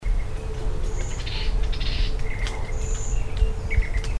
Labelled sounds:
Buff-breasted Wren (Cantorchilus leucotis)
- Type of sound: song
- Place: Parque Nacional Natural Macuira, Colombia
- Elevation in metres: 500
- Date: 2005-07-05 08:00